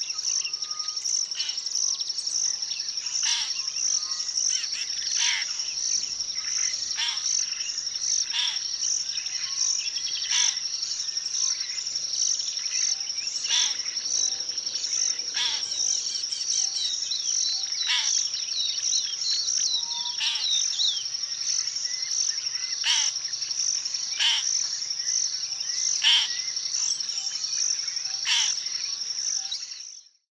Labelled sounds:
Long-tailed Fiscal (Lanius cabanisi)
- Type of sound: call